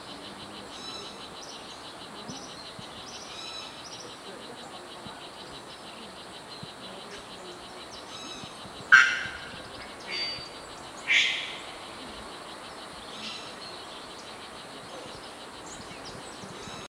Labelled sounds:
Three-wattled Bellbird (Procnias tricarunculatus)
- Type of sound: song